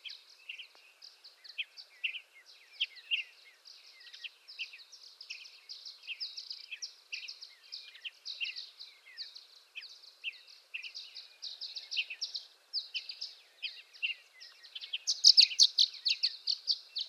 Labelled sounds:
Violet-green Swallow (Tachycineta thalassina)
- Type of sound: dawn song